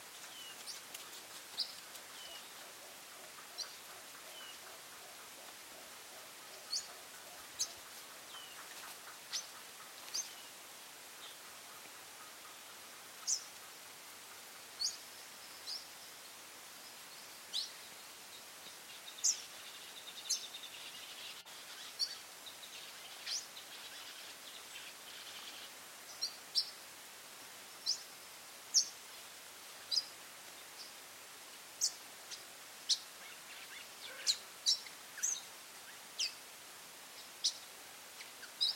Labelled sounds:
Pin-tailed Whydah (Vidua macroura)
- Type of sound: call
- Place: Grahamstown, Western District, Eastern Cape, South Africa
- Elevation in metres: 600
- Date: 2016-05-04 09:30
- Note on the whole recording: A small flock seen sunning themselves in a tree near a seed feeder in the early morning